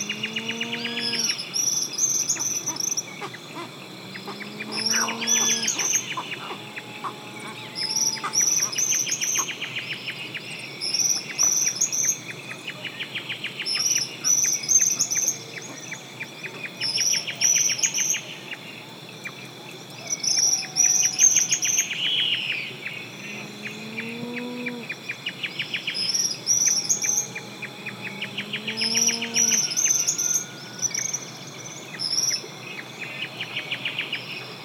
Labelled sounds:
Tropical Kingbird (Tyrannus melancholicus)
- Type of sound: dawn song